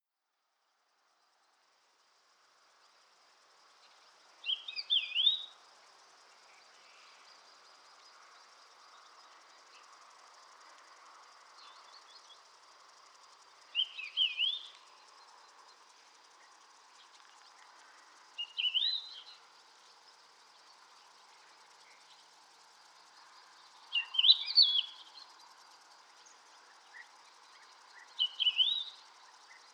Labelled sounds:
Thekla's Lark (Galerida theklae)
- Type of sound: song
- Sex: male
- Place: El Condado (near Almonte), Huelva, Andalucía, Spain
- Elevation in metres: 40
- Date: 2018-08-05 10:21